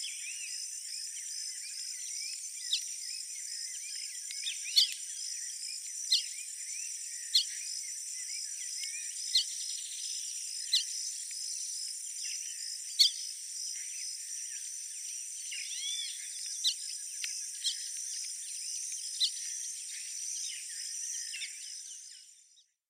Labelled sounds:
Black-bellied Whistling Duck (Dendrocygna autumnalis)
- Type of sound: call
- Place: Reserva Ecológica de Guapi Açu (REGUA), RJ, Brazil
- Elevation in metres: 30
- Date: 2015-10-09 17:00